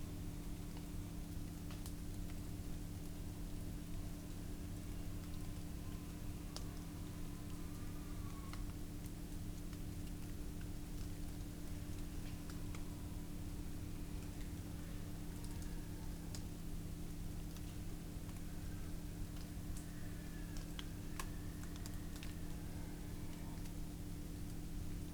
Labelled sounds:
Tawny Owl (Strix aluco)
- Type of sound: call